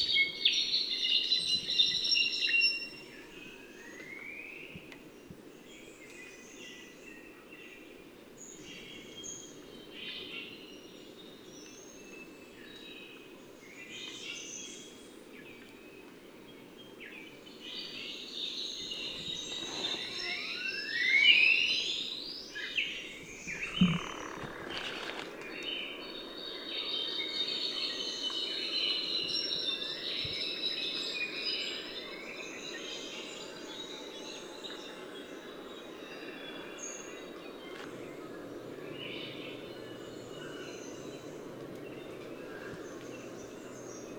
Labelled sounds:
Brown-backed Solitaire (Myadestes occidentalis)
- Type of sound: song